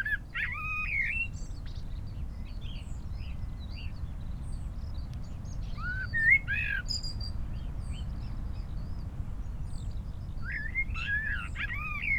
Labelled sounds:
Common Blackbird (Turdus merula)
- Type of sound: song